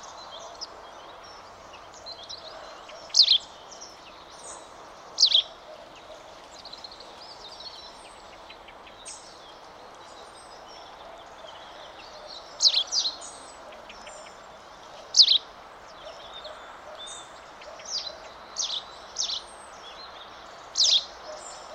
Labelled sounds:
White Wagtail (Motacilla alba)
- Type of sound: call